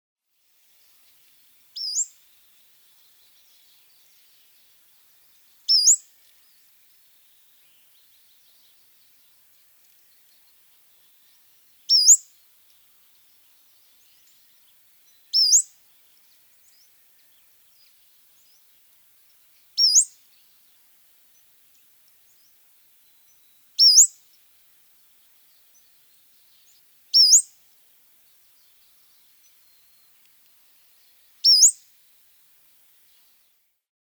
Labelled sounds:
Pacific-slope Flycatcher (Empidonax difficilis)
- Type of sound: call
- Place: Bird and Butterfly Garden, Tijuana River Valley Regional Park, San Diego Co, California, United States
- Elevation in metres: 10
- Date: 2022-03-24 08:24